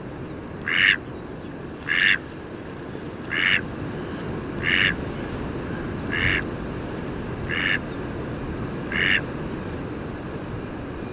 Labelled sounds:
Mallard (Anas platyrhynchos)
- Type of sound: call
- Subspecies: platyrhynchos
- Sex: male
- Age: adult
- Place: Oudewater, Oudewater, Utrecht, Netherlands
- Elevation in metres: 0
- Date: 2021-05-23 09:45